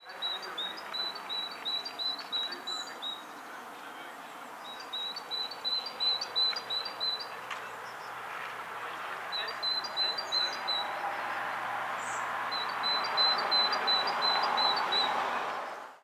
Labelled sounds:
Great Tit (Parus major)
- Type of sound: song
- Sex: male
- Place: Penne, Tarn, Occitanie, France
- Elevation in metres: 190
- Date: 2017-01-22 14:15
- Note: Same bird as XC354477 and XC354478. High-pass filtered (2000Hz, 6dB)